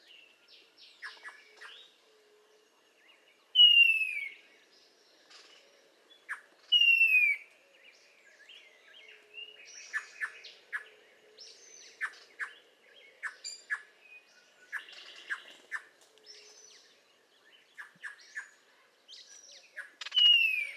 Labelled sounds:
Rufous-backed Thrush (Turdus rufopalliatus)
- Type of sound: alarm call